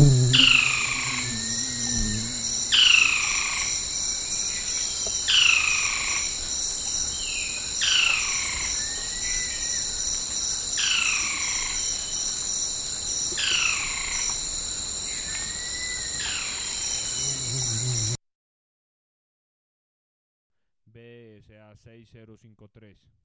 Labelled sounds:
Olive-backed Foliage-gleaner (Automolus infuscatus)